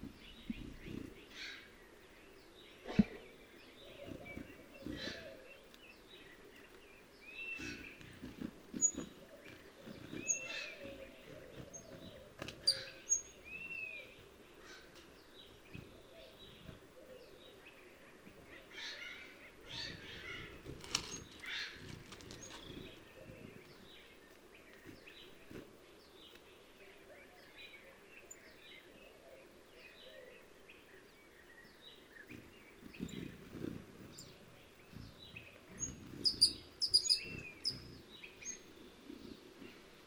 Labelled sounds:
Blue-throated Mountaingem (Lampornis clemenciae)
- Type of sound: call